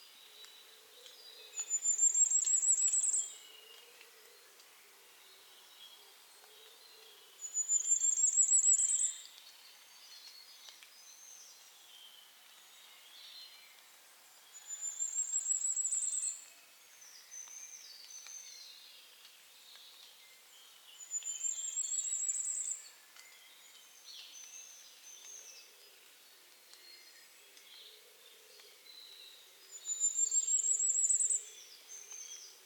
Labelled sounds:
Common Firecrest (Regulus ignicapilla)
- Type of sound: song
- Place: Essen, Antwerpen, Vlaanderen, Belgium
- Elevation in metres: 30
- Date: 2020-04-19 00:00